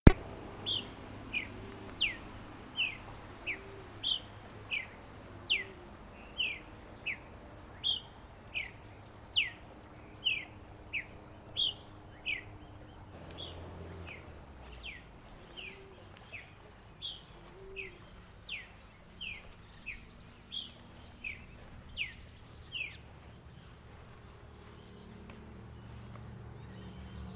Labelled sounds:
Streaked Saltator (Saltator striatipectus)
- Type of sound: song
- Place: Casa Botanica Near San Vito, Costa Rica
- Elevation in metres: 1000
- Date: 2019-03-05 07:30